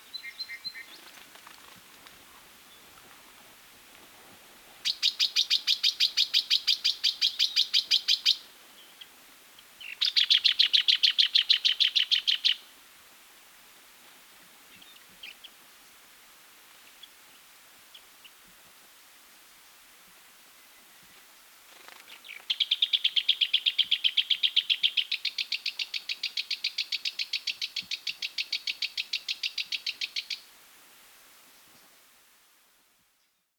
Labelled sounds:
Brown-headed Honeyeater (Melithreptus brevirostris)
- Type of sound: call